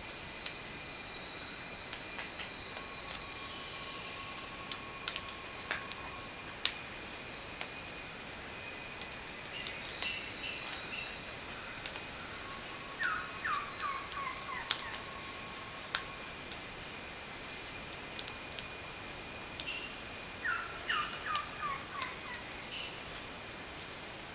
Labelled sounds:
Cinnamon-rumped Trogon (Harpactes orrhophaeus)
- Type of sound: song